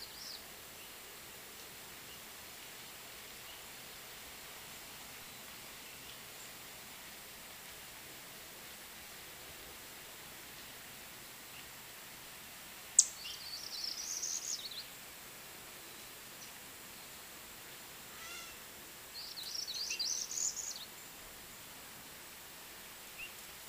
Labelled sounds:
Northern Parula (Setophaga americana)